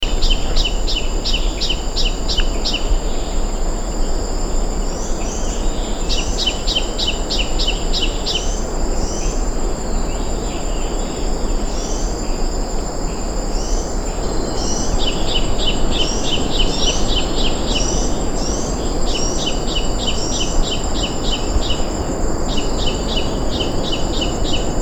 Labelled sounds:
Malagasy Green Sunbird (Cinnyris notatus)
- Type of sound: call
- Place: Bobangira Forest, Madagascar
- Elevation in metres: 3
- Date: 2020-10-27 17:45